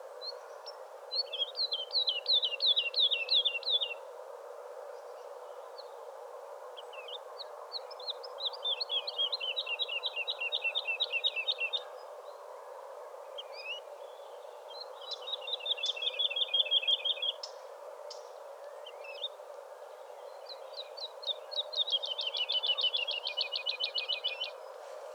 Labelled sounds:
Woodlark (Lullula arborea)
- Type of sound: flight call, song
- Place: Caderousse, Vaucluse, Provence-Alpes-Côte d'Azur, France
- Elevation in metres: 30
- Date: 2020-04-06 10:00